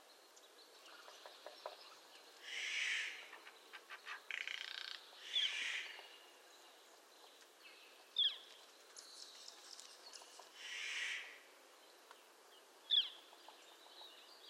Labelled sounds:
Steller's Jay (Cyanocitta stelleri)
- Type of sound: call